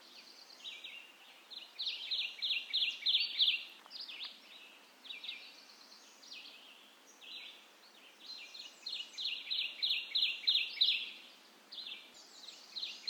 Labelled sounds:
Kentucky Warbler (Geothlypis formosa)
- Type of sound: song
- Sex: male
- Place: Doodletown Road, Bear Mountain, Rockland, New York, United States
- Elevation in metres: 150
- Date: 2014-06-01 11:00
- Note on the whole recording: low in thickets, but very confiding